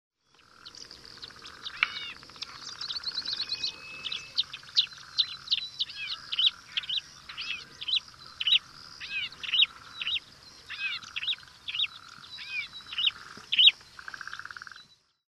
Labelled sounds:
Cape Longclaw (Macronyx capensis)
- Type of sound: song
- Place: Wakkerstroom area, Kwazulu-Natal, South Africa
- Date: 2014-11-06 09:00